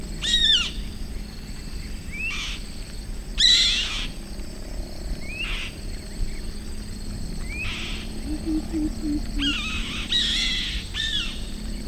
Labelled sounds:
Black-winged Kite (Elanus caeruleus)
- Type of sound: alarm call
- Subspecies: hypoleucus
- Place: Darul Makmur, Nagan Raya, Aceh, Indonesia
- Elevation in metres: 30
- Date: 2013-11-28 17:33
- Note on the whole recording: two birds defending their nest against monitor lizard climbing their nest tree